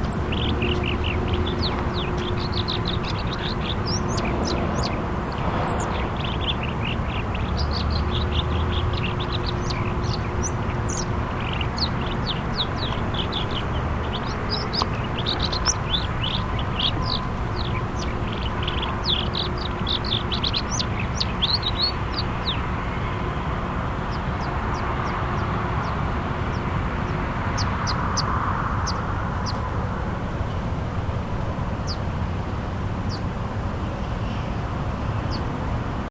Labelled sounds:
Alpine Pipit (Anthus gutturalis)
- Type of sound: song